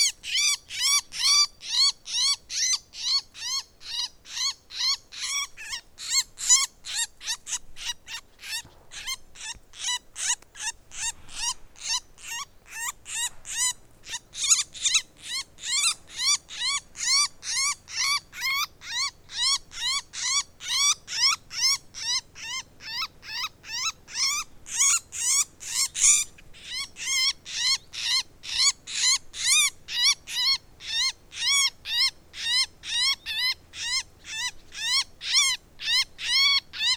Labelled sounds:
Red-backed Shrike (Lanius collurio)
- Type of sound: call